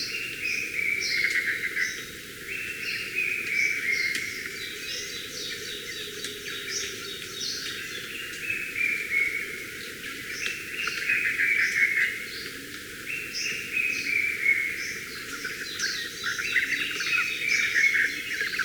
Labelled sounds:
Barred Long-tailed Cuckoo (Cercococcyx montanus)
- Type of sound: song